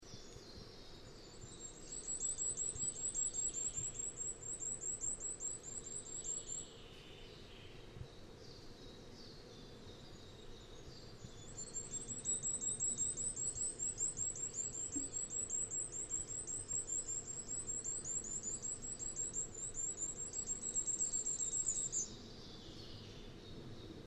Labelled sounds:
Common Firecrest (Regulus ignicapilla)
- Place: Localita Priè (near Rocca d'Aveto), Città Metropolitana di Genova, Liguria, Italy
- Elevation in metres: 1200
- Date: 2020-06-23 13:30